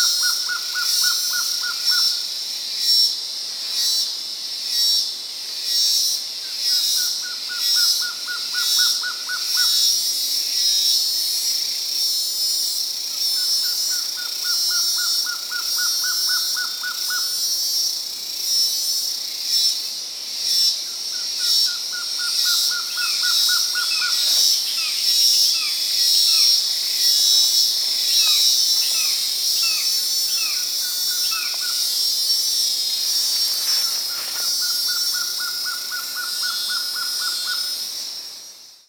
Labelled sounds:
Gartered Trogon (Trogon caligatus)
- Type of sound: call